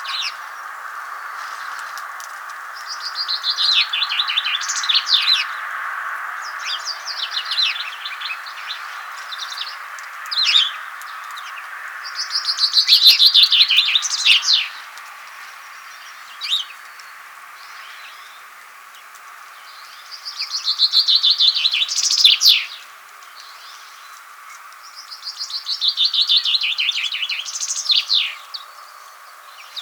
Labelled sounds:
Common Chaffinch (Fringilla coelebs)
- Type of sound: song